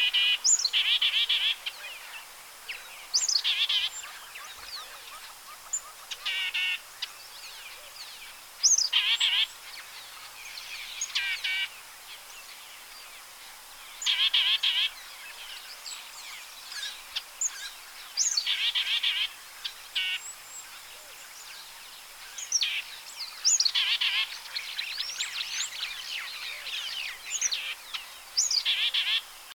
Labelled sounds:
Acacia Tit (Melaniparus thruppi)
- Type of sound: song